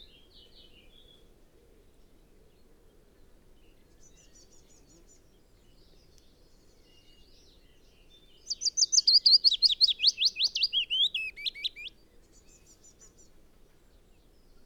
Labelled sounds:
Willow Warbler (Phylloscopus trochilus)
- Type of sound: song